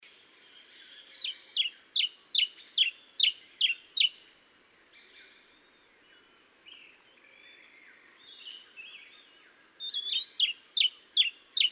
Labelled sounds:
White-lined Tanager (Tachyphonus rufus)
- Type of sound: song
- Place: Serra dos Carajás. Águas Claras, Brazil
- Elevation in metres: 550
- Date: 2005-10-24 08:31
- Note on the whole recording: edge of terra firme forest - in cecropia